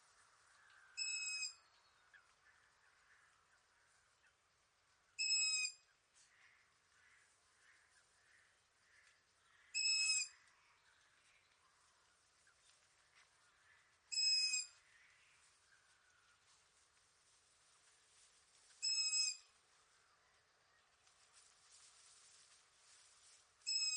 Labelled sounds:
Long-eared Owl (Asio otus)
- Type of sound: call